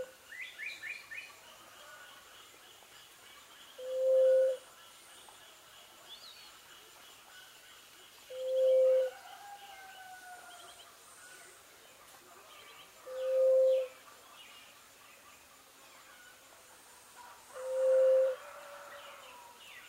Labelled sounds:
Grey-fronted Dove (Leptotila rufaxilla)
- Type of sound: song